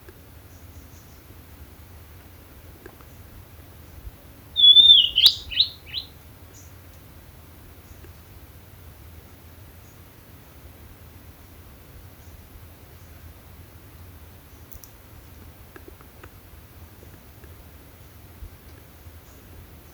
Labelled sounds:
White-throated Wren-Babbler (Napothera pasquieri)
- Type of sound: call, song
- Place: Lao Chải, Mù Cang Chải District, Yên Bái, Vietnam
- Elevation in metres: 2200
- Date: 2023-12-18 11:15